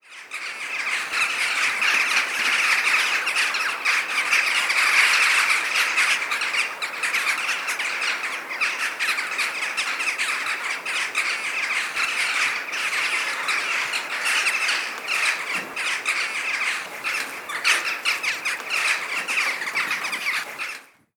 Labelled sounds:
Western Jackdaw (Coloeus monedula)
- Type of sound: call, flight call
- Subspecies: spermologus
- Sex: female, male
- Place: Nijmegen, Nijmegen, Gelderland, Netherlands
- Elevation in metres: 30
- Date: 2017-01-06 08:31
- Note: Loud and Clear. Large group of 815 individuals calling on 150 meters heigth in the city of Nijmegen